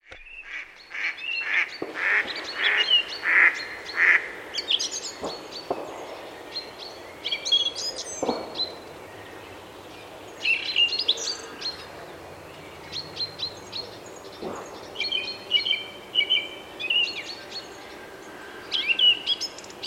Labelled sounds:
Song Thrush (Turdus philomelos)
- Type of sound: song
- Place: Giżycko (near Gajewo), giżycki, warmińsko-mazurskie, Las Miejski, Poland
- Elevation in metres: 150
- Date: 2016-04-03 06:30
- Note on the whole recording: Nagranie zostało przycięte i przekonwertowane z WAV na mp3